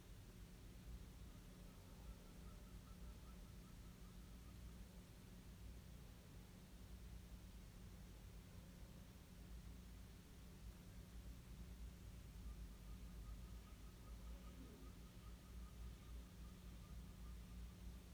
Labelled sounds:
Ferruginous Pygmy Owl (Glaucidium brasilianum)
- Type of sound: call, duet, song
- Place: Guatemala, Guatemala
- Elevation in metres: 1400
- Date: 2019-02-16 03:30